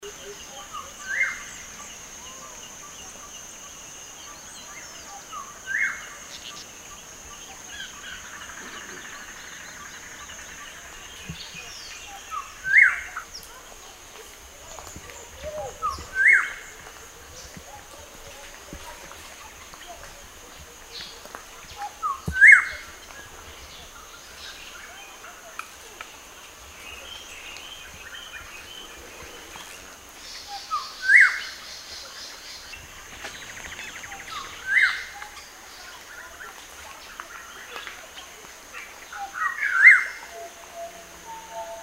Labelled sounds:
Black-winged Oriole (Oriolus nigripennis)
- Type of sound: song
- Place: Mankon Sacred Forest, Mankon, Cameroon
- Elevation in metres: 1250
- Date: 2012-04-03
- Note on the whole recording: singing from the upper canopy